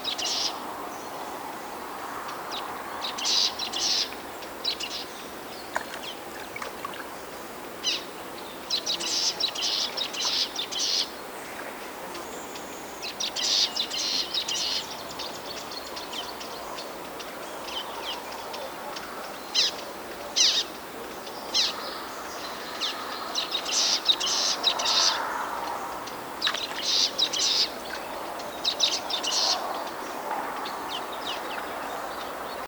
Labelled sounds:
Common Waxbill (Estrilda astrild)